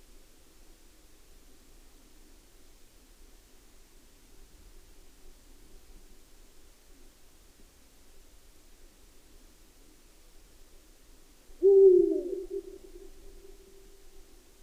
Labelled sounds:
Eurasian Eagle-Owl (Bubo bubo)
- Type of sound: song